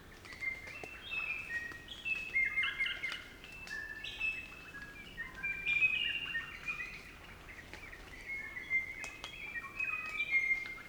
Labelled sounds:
Crimson Rosella (Platycercus elegans)